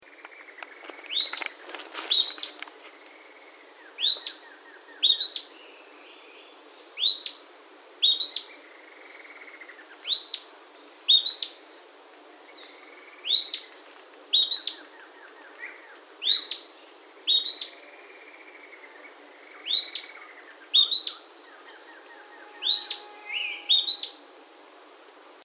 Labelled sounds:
Grey-bellied Spinetail (Synallaxis cinerascens)
- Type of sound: song
- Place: RPPN Vale dos Ipês, Cláudio, Minas Gerais, Brazil
- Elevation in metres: 800
- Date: 2021-01-10 08:30